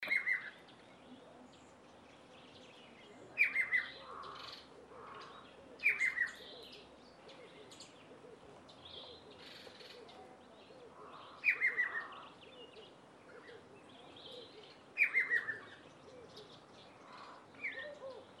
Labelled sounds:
Red-faced Mousebird (Urocolius indicus)
- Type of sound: call
- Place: Grahamstown, Western District, Eastern Cape, South Africa
- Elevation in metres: 600
- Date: 2017-01-13 06:00
- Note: Bird heard calling from thick trees in a garden in summer